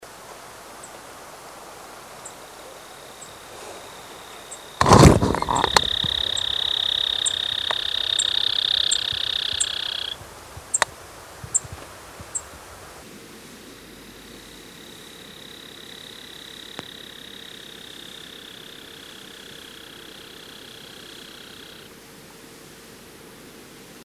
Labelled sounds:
Loja Tapaculo (Scytalopus androstictus)
- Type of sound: song
- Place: Zamora-Chinchipe: Quebrada Calderón, upper Río Isimanchi, Cordillera Las Lagunillas, Ecuador
- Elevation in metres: 3250
- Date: 2004-11-16 18:20
- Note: White wing spot seen. Tape ref. A 581-584, B 15-17